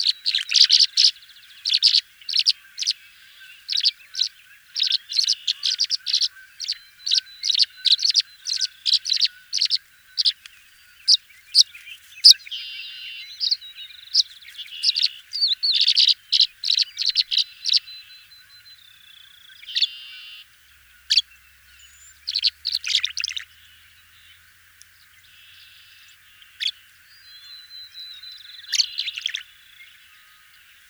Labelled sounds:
Tree Swallow (Tachycineta bicolor)
- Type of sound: song